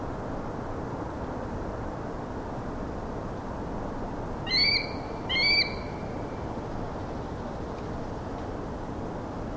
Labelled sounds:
Little Grebe (Tachybaptus ruficollis)
- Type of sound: nocturnal flight call
- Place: Mouroux, Seine-et-Marne, Île-de-France, France
- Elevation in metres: 140
- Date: 2022-04-09 01:30